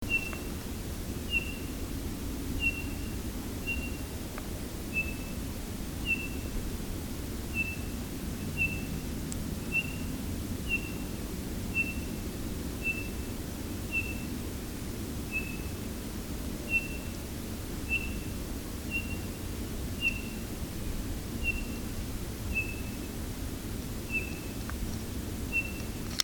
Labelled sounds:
Townsend's Solitaire (Myadestes townsendi)
- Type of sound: call
- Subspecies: townsendi
- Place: Well Gulch Trail, Lory State Park, Larimer County, Colorado, United States
- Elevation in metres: 1800
- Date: 2015-11-23 07:10
- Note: Recording amplified 16x